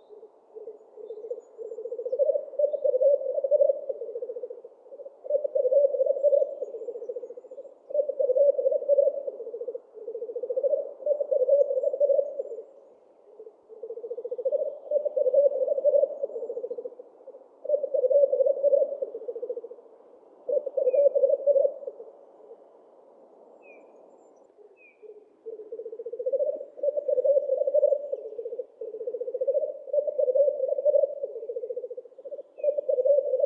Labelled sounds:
Black Grouse (Lyrurus tetrix)
- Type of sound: display lekking